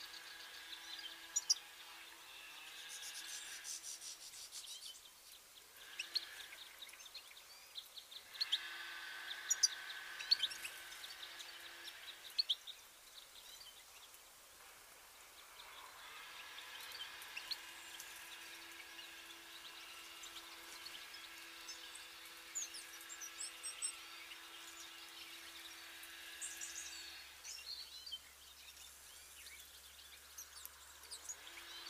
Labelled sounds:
European Goldfinch (Carduelis carduelis)